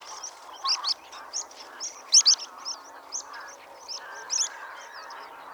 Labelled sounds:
Water Pipit (Anthus spinoletta)
- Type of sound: flight call
- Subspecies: spinoletta
- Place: Günzburg, Schwaben, Bayern, Germany
- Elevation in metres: 480
- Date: 2015-03-28